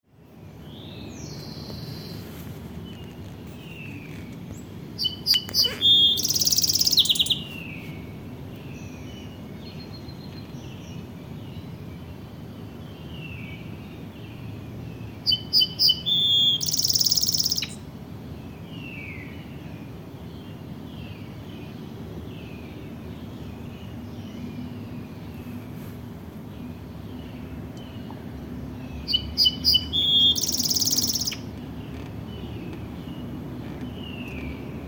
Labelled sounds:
Song Sparrow (Melospiza melodia)
- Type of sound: song
- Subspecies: mexicana
- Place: Álvaro Obregón, Ciudad de México, Mexico
- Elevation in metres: 2300
- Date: 2022-03-13 06:25
- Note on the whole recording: Stereo-recorded (WAV) on a Redmi Note 10S smartphone. Other birds and other specimen heard in the background (sorry for the noise at the beginning). Being an urban specimen, I deliberately did not filter out the city background noise. Volume gain applied. This specimen is the same one as in other of my recordings, I call it Quino. Quino likes to come to a neighbor's same tree and at about the same time every morning (based on the amount of light, I guess). This recording is a "Full Quino Show": it starts a few seconds before it arrives at the tree and begins to sing, and ends when Quino flies away (3:09), this time to a nearby tree, where it can be still heard singing (3:21, 3:34, 4:06 and 4:19) before finally flying far away. Distance from bird to recording device: aprox. 3 m